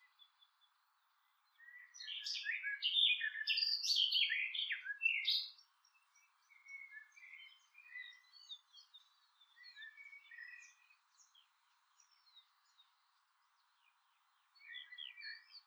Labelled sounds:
Garden Warbler (Sylvia borin)
- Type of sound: song
- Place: Dahme-Spreewald (near Heidesee), Brandenburg, Germany
- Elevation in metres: 40
- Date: 2022-06-14 05:41